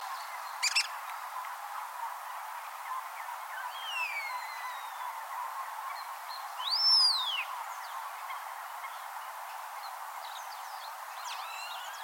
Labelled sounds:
Common Starling (Sturnus vulgaris)
- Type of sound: song
- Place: Gampelen, Erlach District, Canton of Bern, Switzerland
- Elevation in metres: 460
- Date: 2016-02-02 10:05